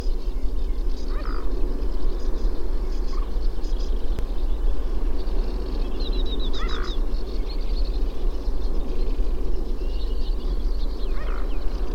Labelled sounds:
Mute Swan (Cygnus olor)
- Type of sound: call
- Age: adult
- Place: Tacumshin Lake (East End), County Wexford, Ireland
- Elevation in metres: 0
- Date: 2022-05-08 04:00
- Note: Typical grunt